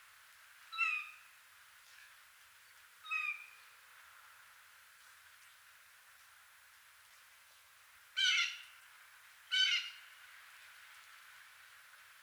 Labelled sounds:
Blue Jay (Cyanocitta cristata)
- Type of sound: call